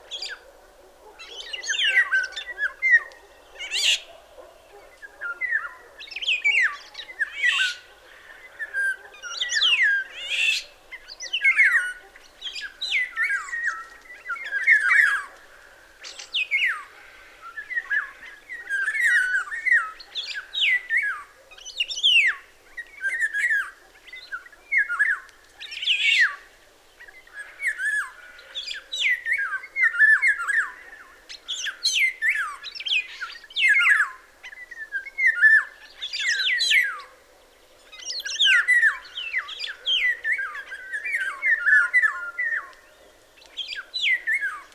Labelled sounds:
Eurasian Golden Oriole (Oriolus oriolus)